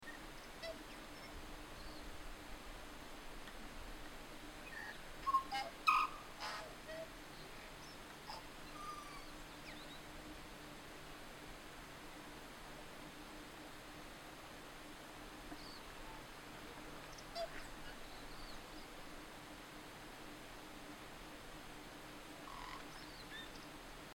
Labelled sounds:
Tui (Prosthemadera novaeseelandiae)
- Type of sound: call
- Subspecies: novaeseelandiae
- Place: Te Kouma, Thames-Coromandel District, Waikato, New Zealand
- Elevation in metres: 10
- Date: 2017-09-29 12:00
- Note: A bird calling on its own